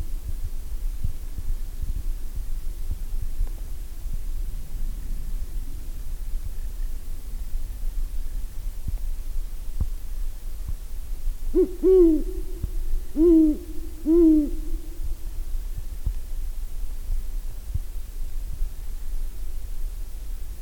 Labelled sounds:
Great Horned Owl (Bubo virginianus)
- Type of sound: song